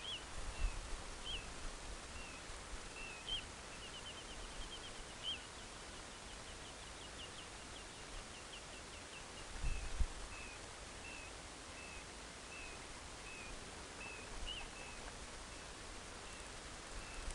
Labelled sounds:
Little Ringed Plover (Charadrius dubius)
- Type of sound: song